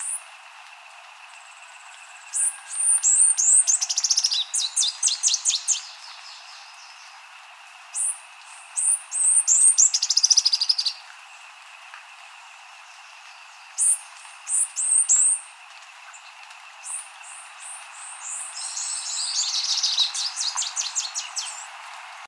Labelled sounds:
Yellow-headed Brushfinch (Atlapetes flaviceps)
- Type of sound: cascades